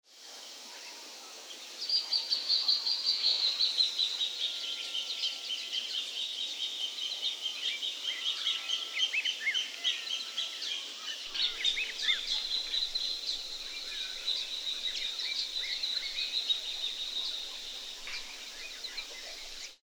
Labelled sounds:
Crowned Hornbill (Lophoceros alboterminatus)
- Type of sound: song
- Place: Sanje, Morogoro, Tanzania
- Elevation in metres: 300
- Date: 2011-10-26 07:34
- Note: Two adults observed at forest edge